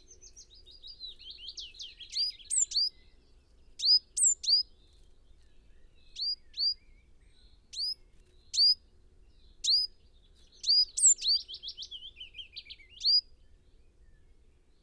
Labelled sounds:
Coal Tit (Periparus ater)
- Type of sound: call